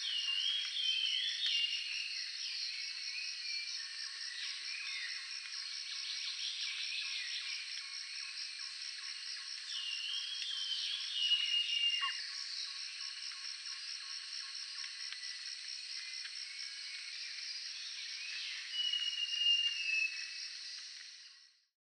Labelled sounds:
Grey-headed Babbler (Stachyris poliocephala)
- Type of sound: song